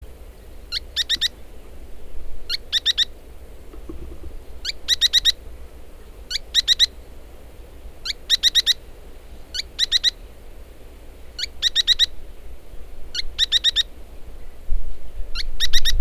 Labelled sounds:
Spix's Spinetail (Synallaxis spixi)
- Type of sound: call
- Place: Reserva Biológica do Mato Grande - Arroio Grande, Rio Grande do Sul, Brazil
- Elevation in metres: 10
- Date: 2014-10-22 09:37